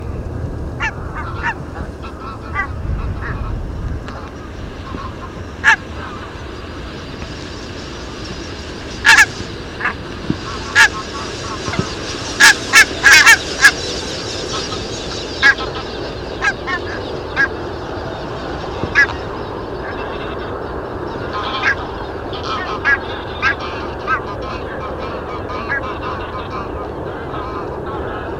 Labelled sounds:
Barnacle Goose (Branta leucopsis)
- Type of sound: call
- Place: Lexmond, Vijfheerenlanden, Zuid-Holland, Netherlands
- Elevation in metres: 0
- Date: 2021-01-13 10:45
- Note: Small flock flying over (including wing beats)